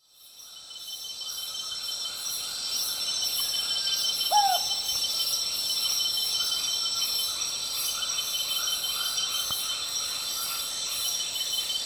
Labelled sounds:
Sunda Scops Owl (Otus lempiji)
- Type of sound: song
- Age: adult
- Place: Ulu Muda, Kedah (nr Earth Lodge), Malaysia
- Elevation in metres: 120
- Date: 2018-08-23 21:00